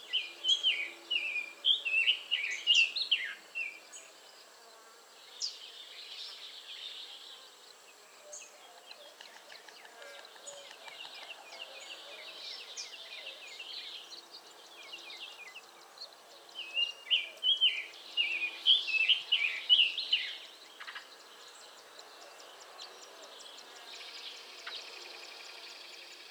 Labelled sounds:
Summer Tanager (Piranga rubra)
- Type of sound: song